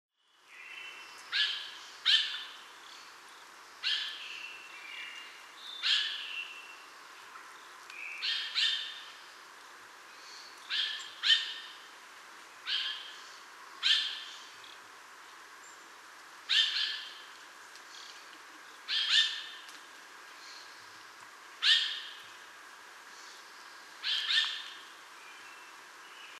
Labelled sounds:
Austral Thrush (Turdus falcklandii)
- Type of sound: call
- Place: Reserva Nacional Altos de Lircay, VII Región, Chile
- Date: 2018-11-30 20:30